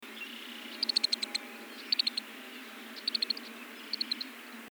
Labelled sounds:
Smith's Longspur (Calcarius pictus)
- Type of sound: rattle
- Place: Orland Grassland, Cook County, Illinois, United States
- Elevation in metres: 220
- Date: 2017-03-27 08:25
- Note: Amplified. Given in flight